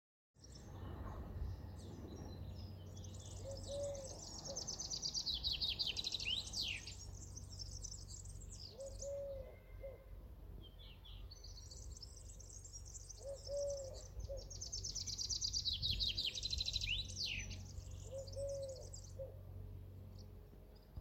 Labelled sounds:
Eurasian Collared Dove (Streptopelia decaocto)
- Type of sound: song
- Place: San Giovanni in Fiore, Provincia di Cosenza, Calabria, Italy
- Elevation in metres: 1000
- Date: 2020-04-14 17:45